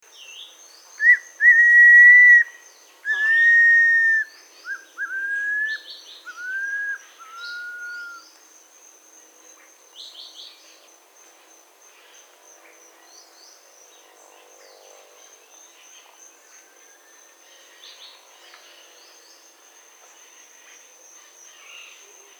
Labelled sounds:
Western Striolated Puffbird (Nystalus obamai)
- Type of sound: song
- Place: Morro de Calzada, San Martin, Peru
- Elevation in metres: 1200
- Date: 2009-12-21 08:00